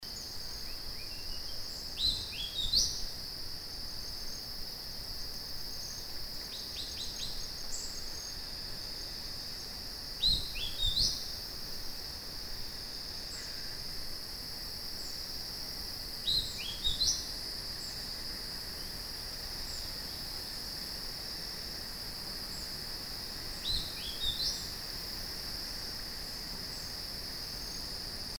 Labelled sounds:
Citrine Canary-flycatcher (Culicicapa helianthea)
- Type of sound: song
- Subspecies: helianthea
- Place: Kokolomboi site 1 above village, Indonesia
- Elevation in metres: 710
- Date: 2011-06-28 07:50